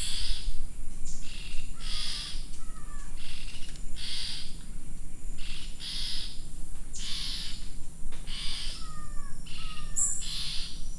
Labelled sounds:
Chestnut-backed Antbird (Poliocrania exsul)